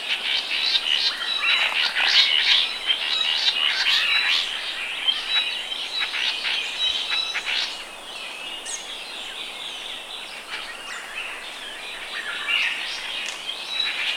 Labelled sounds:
Cape Batis (Batis capensis)
- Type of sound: call